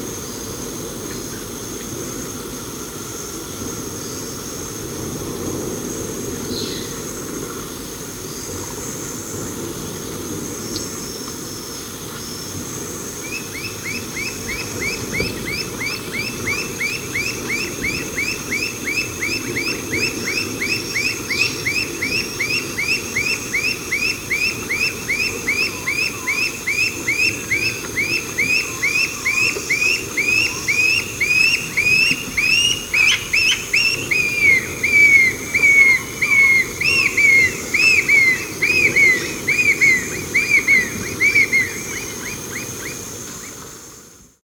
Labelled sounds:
Black-breasted Puffbird (Notharchus pectoralis)
- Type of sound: song